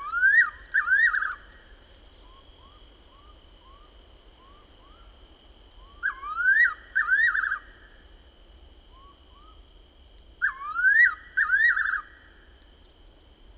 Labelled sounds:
Fiery-necked Nightjar (Caprimulgus pectoralis)
- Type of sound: song